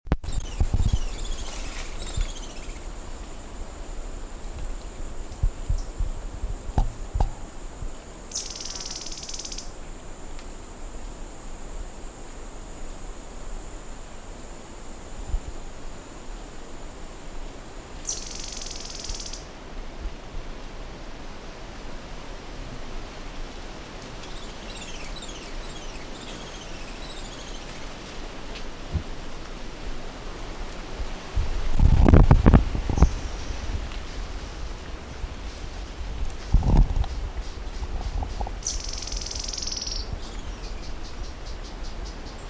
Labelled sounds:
Cinnamon Flycatcher (Pyrrhomyias cinnamomeus)
- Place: PNN Alto Guanentá, Reserva Cachalú, Colombia
- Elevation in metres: 1980
- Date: 2001-06-22